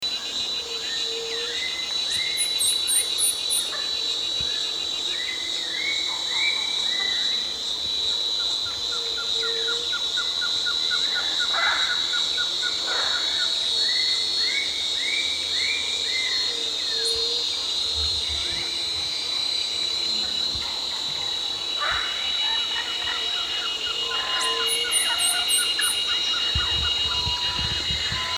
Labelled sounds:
Grey-headed Tanager (Eucometis penicillata)
- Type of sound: song
- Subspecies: albicollis
- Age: adult
- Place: Pousada Piuval, Transpantaneira km 12, Poconé, MT, Brazil
- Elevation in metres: 120
- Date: 2020-11-04 08:00